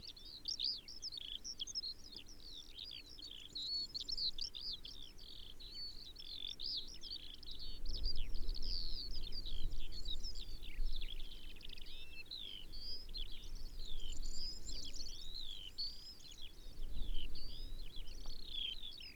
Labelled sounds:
Eurasian Skylark (Alauda arvensis)
- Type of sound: song